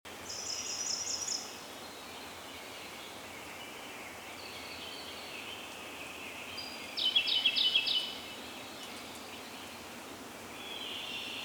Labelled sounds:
Siberian Blue Robin (Larvivora cyane)
- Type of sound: call, song
- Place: Slyudyansky District, Buryatia, Russian Federation
- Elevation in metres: 500
- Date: 2019-06-20 05:00